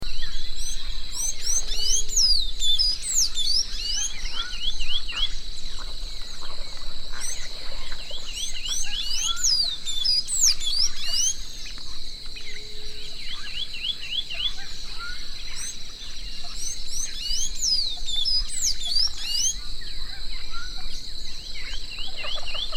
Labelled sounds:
Sayaca Tanager (Thraupis sayaca)
- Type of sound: song
- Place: Reserva Ecológica de Guapi Açu (REGUA), RJ, Brazil
- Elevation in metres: 30
- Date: 2014-09-19 05:52
- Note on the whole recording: Twisted whistle song from short-stature tree growing at edge of large wetland pond at dawn